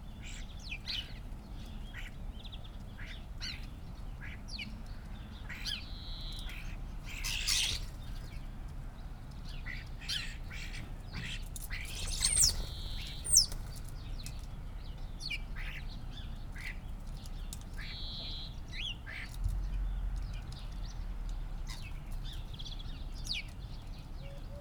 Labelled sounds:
Common Starling (Sturnus vulgaris)
- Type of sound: call